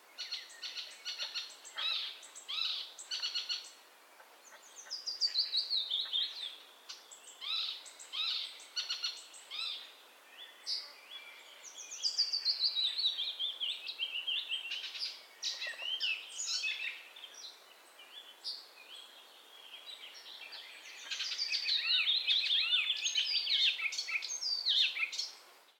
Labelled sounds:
Icterine Warbler (Hippolais icterina)
- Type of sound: song